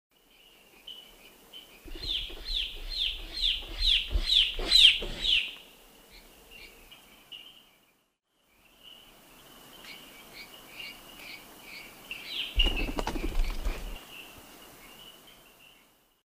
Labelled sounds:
Turquoise Jay (Cyanolyca turcosa)
- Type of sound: flight call
- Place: Esmeraldas: Cayapachupa, Cordillera de Toisán, Cotacachi-Cayapas Ecological Reserve, Ecuador
- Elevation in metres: 3000
- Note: Moore et al. 2013: Bird Sounds of Ecuador DVD At landing and take-off. Interval between landing and take-off shortened